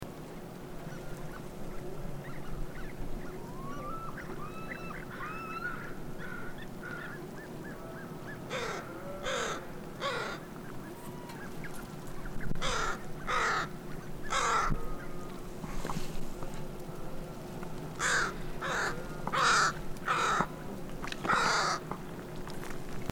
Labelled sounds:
American Crow (Corvus brachyrhynchos)
- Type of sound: call
- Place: Whiffen Spit, Sooke, Vancouver Island, BC, Canada
- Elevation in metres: 0
- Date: 2013-03-19 14:41